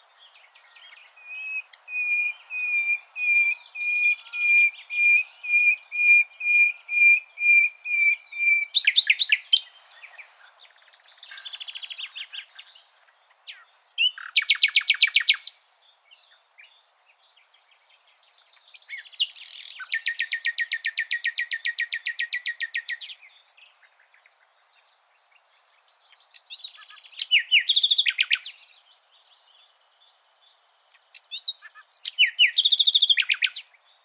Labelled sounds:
Common Nightingale (Luscinia megarhynchos)
- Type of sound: song